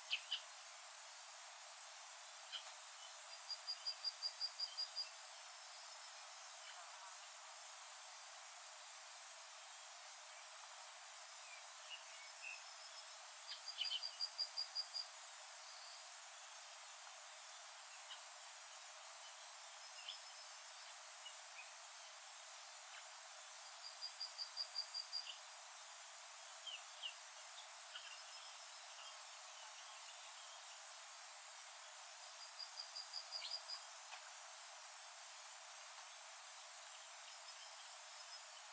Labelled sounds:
Eurasian Tree Sparrow (Passer montanus)